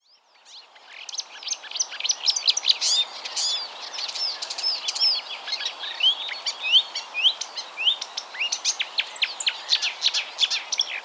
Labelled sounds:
Marsh Warbler (Acrocephalus palustris)
- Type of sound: song
- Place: Porvarinlahti, Helsinki, Uusimaa, Finland
- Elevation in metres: 0
- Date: 2020-05-25 07:00